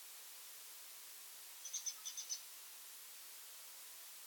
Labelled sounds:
Ring Ouzel (Turdus torquatus)
- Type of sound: nocturnal flight call
- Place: Nijmegen, Nijmegen, Gelderland, Netherlands
- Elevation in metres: 30
- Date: 2020-10-13 01:52